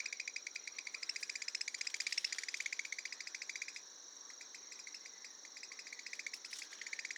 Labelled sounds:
Savi's Warbler (Locustella luscinioides)
- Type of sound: alarm call, call, flight call
- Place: Gif-sur-Yvette, Essonne, Île-de-France, France
- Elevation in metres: 70
- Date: 2020-05-30 04:00